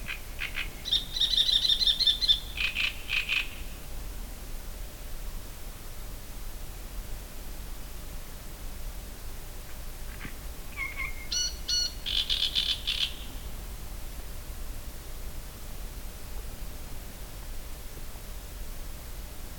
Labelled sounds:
Great Reed Warbler (Acrocephalus arundinaceus)
- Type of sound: song